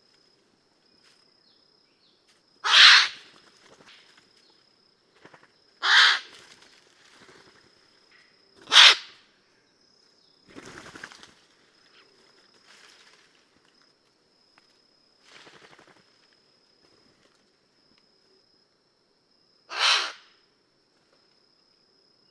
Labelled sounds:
Western Parotia (Parotia sefilata)
- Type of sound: call